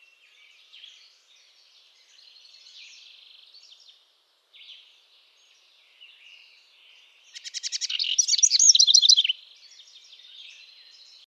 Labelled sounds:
House Wren (Troglodytes aedon)
- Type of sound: song